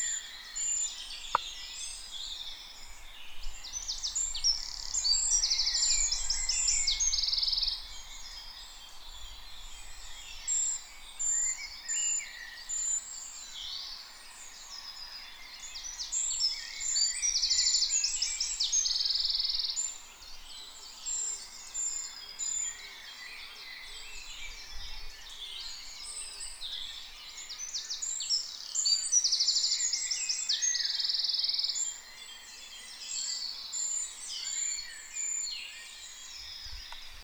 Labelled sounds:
Eurasian Treecreeper (Certhia familiaris)
- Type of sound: dawn song